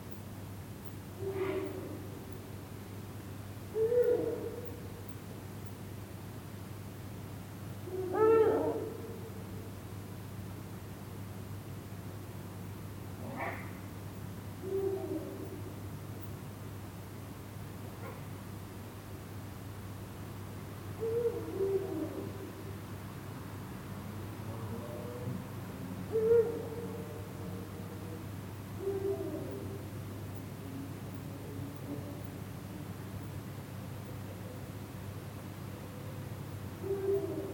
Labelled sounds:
Eurasian Eagle-Owl (Bubo bubo)